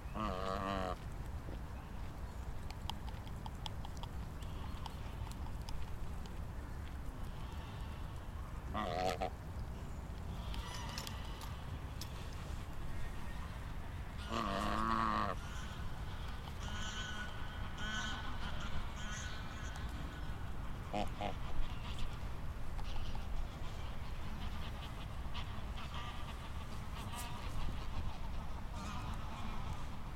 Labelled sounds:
Greylag Goose (Anser anser)
- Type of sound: call